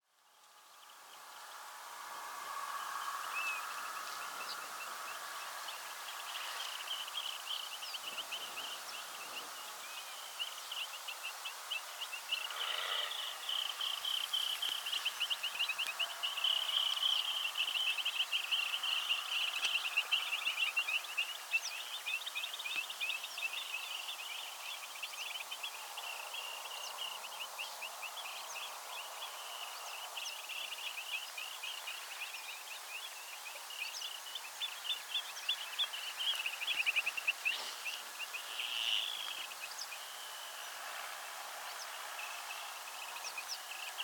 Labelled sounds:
Eurasian Dotterel (Charadrius morinellus)
- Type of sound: alarm call, call, flight call, song
- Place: Uithuizermeeden, Het Hogeland, Groningen, Netherlands
- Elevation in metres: 0
- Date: 2021-05-15 14:00
- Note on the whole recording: Fantastic flock of 45 birds. They were resting on a field for the whole day and were possibly triggered by a Golden Plover calling. Then flying at high altitude for some minutes, splitting in 2 groups, calling and singing(?) loud. Finally they disappeared